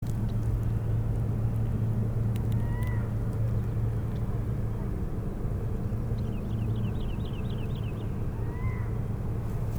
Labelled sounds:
Red-necked Phalarope (Phalaropus lobatus)
- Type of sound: flight call
- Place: Noyabrsk, Gorod Noyabr'sk, Yamalo-Nenetskiy, Russian Federation
- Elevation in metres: 90
- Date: 2018-06-01 17:30